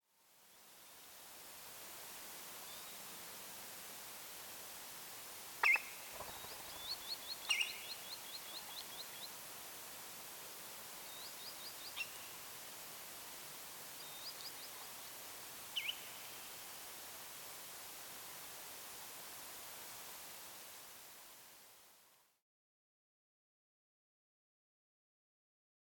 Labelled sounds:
Spotted Redshank (Tringa erythropus)
- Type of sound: call, flight call
- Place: Robertsfors Ö, Robertsfors Municipality, Västerbottens län, Sweden
- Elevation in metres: 0
- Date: 2021-07-23 00:00
- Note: Passive recording with Audiomoth 1.2 and Clippy Mic